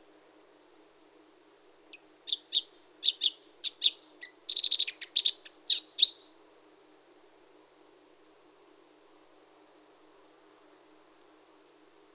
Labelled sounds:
Marsh Warbler (Acrocephalus palustris)
- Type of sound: song